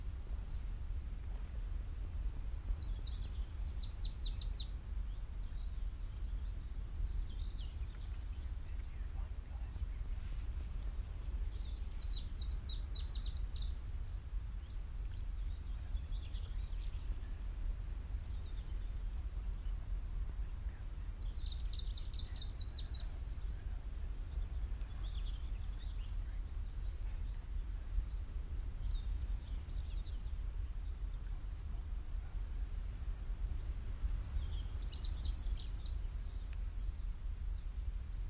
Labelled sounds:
Greenish Warbler (Phylloscopus trochiloides)
- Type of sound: song
- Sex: male
- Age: adult
- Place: East Riding of Yorkshire, England, United Kingdom
- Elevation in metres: 5
- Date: 2020-06-13 09:00
- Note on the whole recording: • Singing from dense elderberry trees • Sunny and light east wind